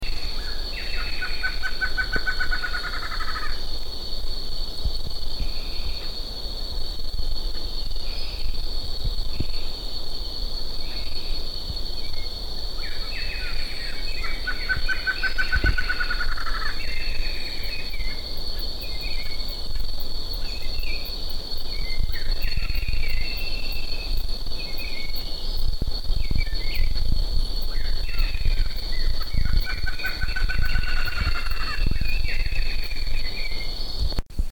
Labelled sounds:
Lined Antshrike (Thamnophilus tenuepunctatus)
- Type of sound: song
- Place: Afluente, San Martin, Peru
- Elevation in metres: 1450
- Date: 2005-03-23